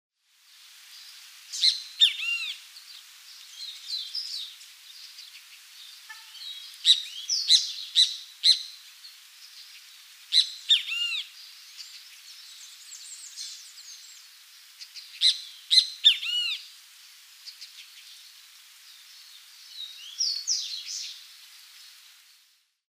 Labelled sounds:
Great Kiskadee (Pitangus sulphuratus)
- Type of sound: call, song
- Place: Praia do Forte, Bahia, Brazil
- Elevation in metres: 10
- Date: 2012-12-06 08:00